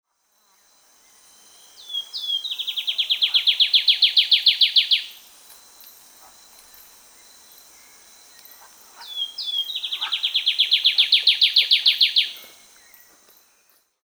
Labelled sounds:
Buff-rumped Warbler (Myiothlypis fulvicauda)
- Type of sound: canto
- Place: Reserva Florestal Humaitá, Brazil
- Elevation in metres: 180
- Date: 2018-07-19 18:35